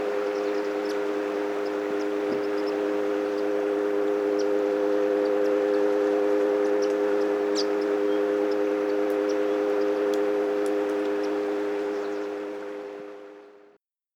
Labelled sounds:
African Silverbill (Euodice cantans)
- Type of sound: call